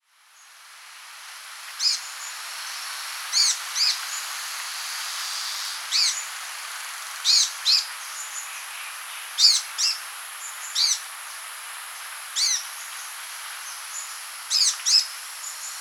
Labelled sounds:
Plain Sunbird (Anthreptes simplex)
- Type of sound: begging call
- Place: Entrance Road, Krung Ching Waterfall Station, Khao Luang National Park, Thailand
- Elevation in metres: 260
- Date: 2014-05-20 15:30